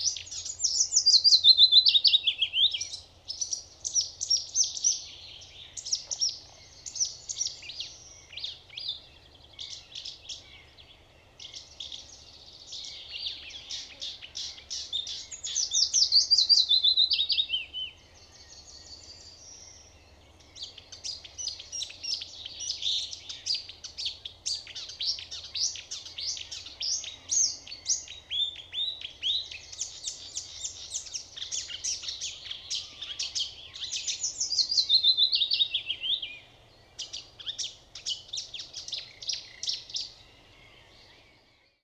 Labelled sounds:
Marsh Warbler (Acrocephalus palustris)
- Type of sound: song